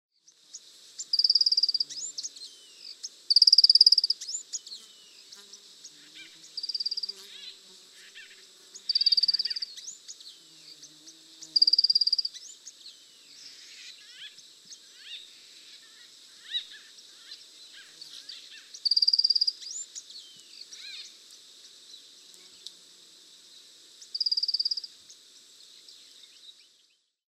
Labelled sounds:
Black Cuckooshrike (Campephaga flava)
- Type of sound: song
- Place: Kasanka National Park, Northern Province, Zambia
- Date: 2016-09-21 16:30